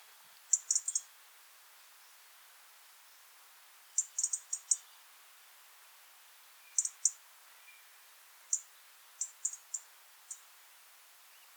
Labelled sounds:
European Robin (Erithacus rubecula)
- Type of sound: alarm call
- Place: Nowy Sącz, Nowy Sącz, Małopolskie, Poland
- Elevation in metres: 380
- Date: 2021-04-01 19:30